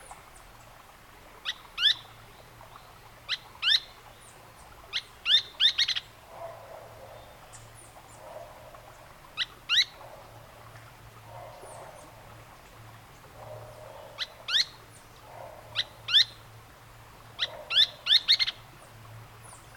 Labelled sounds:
Azara's Spinetail (Synallaxis azarae)